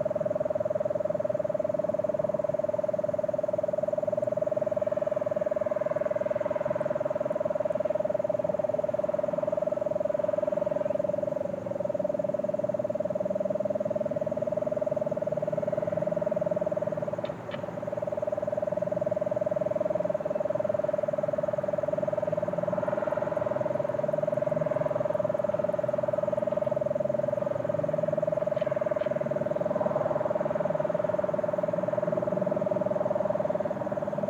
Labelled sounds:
Lesser Nighthawk (Chordeiles acutipennis)
- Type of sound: song